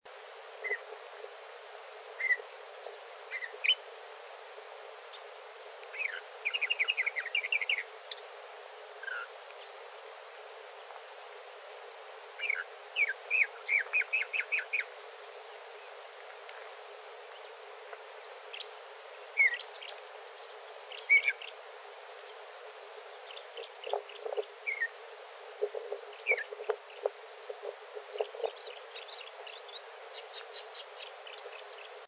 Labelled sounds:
Lesser Swamp Warbler (Acrocephalus gracilirostris)
- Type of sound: song
- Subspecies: gracilirostris
- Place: Addo Elephant National Park, Western District, Eastern Cape, South Africa
- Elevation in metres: 220
- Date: 2004-03-19 08:30